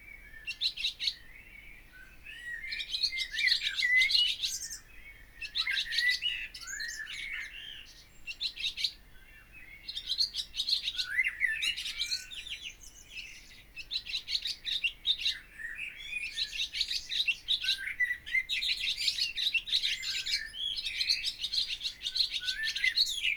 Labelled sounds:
Barn Swallow (Hirundo rustica)
- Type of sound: song